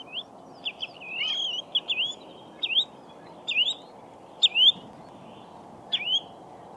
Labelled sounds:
Spotted Redshank (Tringa erythropus)
- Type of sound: call, song
- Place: Degernäs, Umeå, Västerbottens län, Sweden
- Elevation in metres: 10
- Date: 2017-05-17 12:00